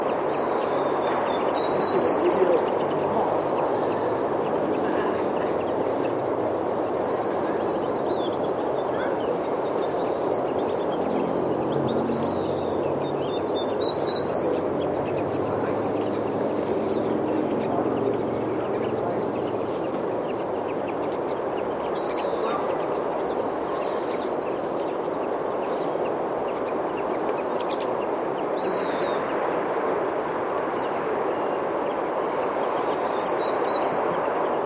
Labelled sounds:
Hermit Warbler (Setophaga occidentalis)
- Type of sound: song
- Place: Buckhorn Campground, San Gabriel Mountains, Los Angeles County, California, United States
- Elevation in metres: 2000
- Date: 2014-06-07 13:38
- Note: Singing hermit warbler in an area with extensive incense cedar, white fir, Jeffrey pine, sugar pine, and white alder. Noise from wind and nearby people has not been filtered out. Equipment: Olympus LS-10S with a 22 inch Telinga dish and a Sennheiser ME62 microphone. Modifications to the file: cropped at both ends